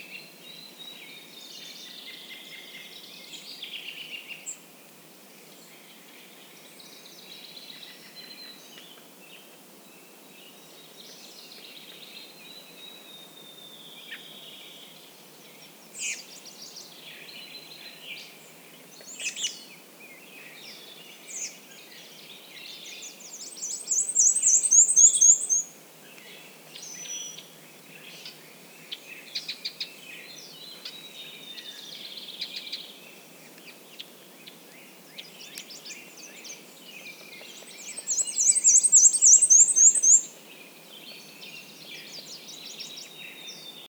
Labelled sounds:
Black-and-white Warbler (Mniotilta varia)